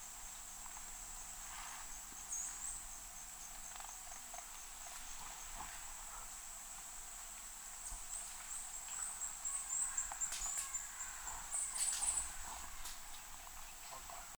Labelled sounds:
Yellow-shouldered Grosbeak (Parkerthraustes humeralis)